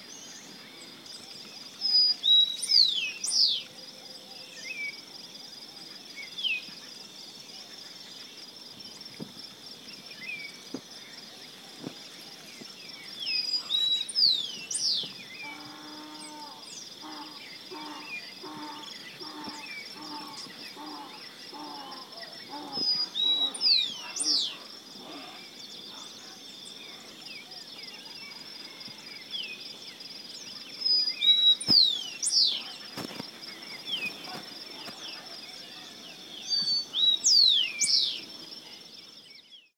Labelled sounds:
Rufous-collared Sparrow (Zonotrichia capensis)
- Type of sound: song